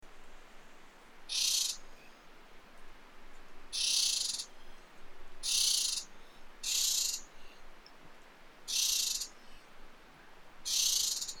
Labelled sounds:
Orange-billed Nightingale-Thrush (Catharus aurantiirostris)
- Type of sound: alarm call
- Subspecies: undescribed
- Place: Caracaraí, Roraima, Brazil
- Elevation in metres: 1200
- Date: 2016-01-17 00:00
- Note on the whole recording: População até então desconhecida da Serra da Mocidade, no estado de Roraima. Gravação foi submetida a redução de ruído